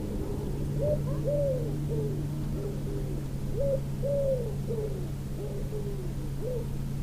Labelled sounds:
Common Wood Pigeon (Columba palumbus)
- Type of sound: call
- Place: Krautsand, Leuchtturmweg (Mitte) (near Drochtersen), Niedersachsen, Germany
- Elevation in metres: 0
- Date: 2022-08-03 20:24